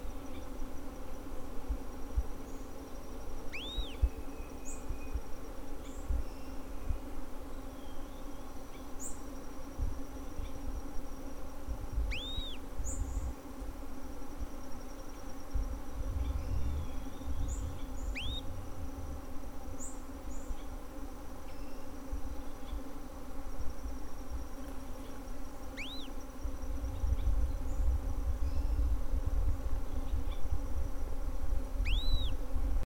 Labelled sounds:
Long-tailed Tyrant (Colonia colonus)
- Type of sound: song